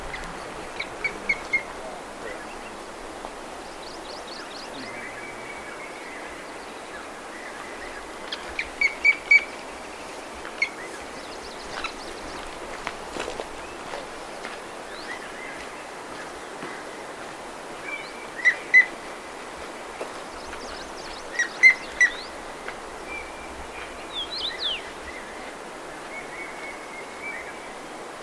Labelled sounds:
Grey-headed Woodpecker (Picus canus)
- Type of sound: call
- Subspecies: kogo
- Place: Bei Zha Forest Reserve, Qinghai, China
- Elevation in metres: 4000
- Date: 2014-07-08 08:30